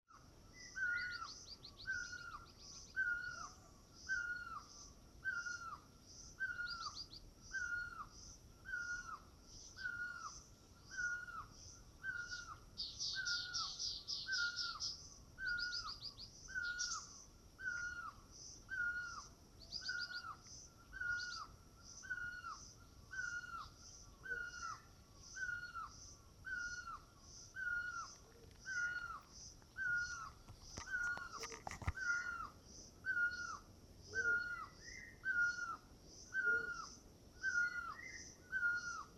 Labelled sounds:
Nepal Fulvetta (Alcippe nipalensis)
- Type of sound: call, song
- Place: Kechuperi, West Sikkim, Sikkim, India
- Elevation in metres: 2200
- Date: 2017-06-01 07:53